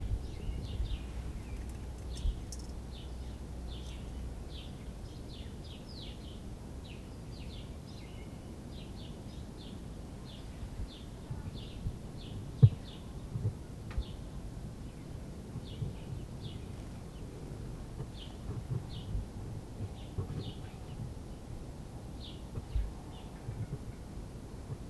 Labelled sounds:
House Sparrow (Passer domesticus)
- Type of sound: call
- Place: Cut Bank, Glacier County, Montana, United States
- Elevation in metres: 1100
- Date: 2016-05-31 18:34